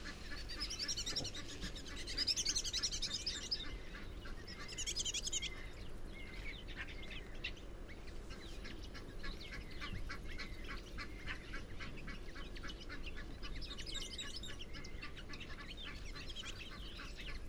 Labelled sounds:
Hunter's Sunbird (Chalcomitra hunteri)
- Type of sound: song
- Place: Tsavo West. NV Ngulia. Taita-Taveta County, Kenya
- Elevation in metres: 900
- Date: 2022-11-21 11:30